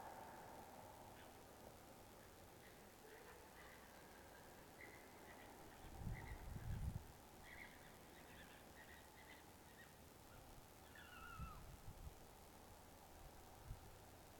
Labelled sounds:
Black-headed Gull (Chroicocephalus ridibundus)
- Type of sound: alarm call, call, flight call
- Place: Great Britain (near Highbridge), Somerset, England, United Kingdom
- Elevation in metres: 10
- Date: 2021-04-06 02:30
- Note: Snippet taken from over 2 minutes of this, I have no idea what this could be, can anyone help?